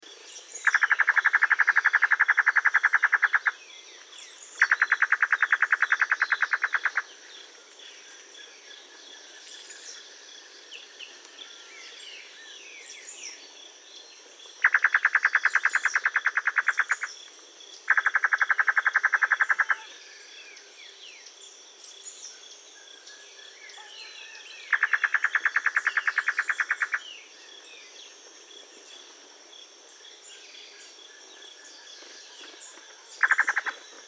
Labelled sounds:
Northern Slaty Antshrike (Thamnophilus punctatus)
- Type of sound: call
- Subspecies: leucogaster
- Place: Las Juntas, Cajamarca, Peru
- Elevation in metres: 600
- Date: 2010-01-06 07:00